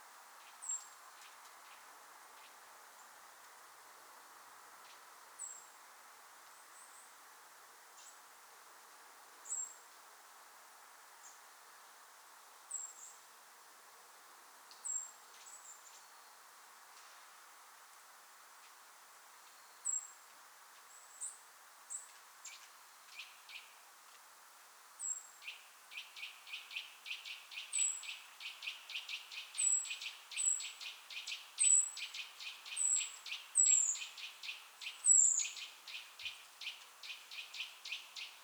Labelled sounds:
Eurasian Treecreeper (Certhia familiaris)
- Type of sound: call